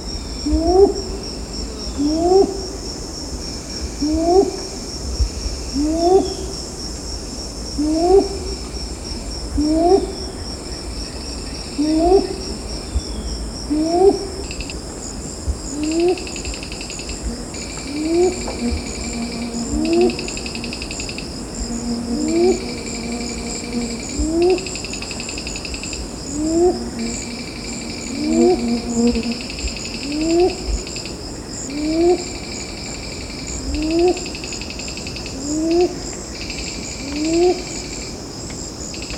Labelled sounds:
Red-billed Ground Cuckoo (Neomorphus pucheranii)
- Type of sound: song